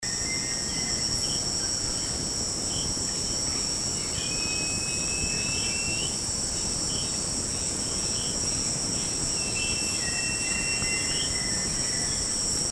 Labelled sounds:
White-masked Antbird (Pithys castaneus)
- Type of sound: song
- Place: Tierra Blanca, Loreto, Peru
- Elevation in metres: 170
- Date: 2013-06-13 17:00